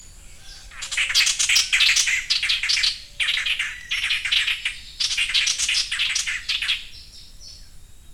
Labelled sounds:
Stripe-backed Wren (Campylorhynchus nuchalis)
- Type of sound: song
- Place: Finca Vuelta Larga, Sucre, Venezuela
- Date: 2003-07-28 16:15
- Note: ID certainty 100%. (Archiv. tape 172 side B track 41 seq. B)